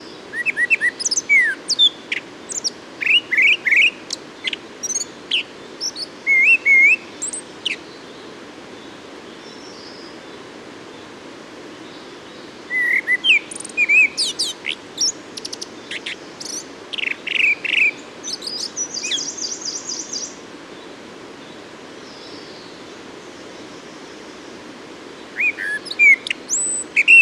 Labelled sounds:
Sichuan Thrush (Zoothera griseiceps)
- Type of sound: song
- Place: Wolong, Sichuan, China
- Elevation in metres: 3140
- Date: 2015-06-17 07:00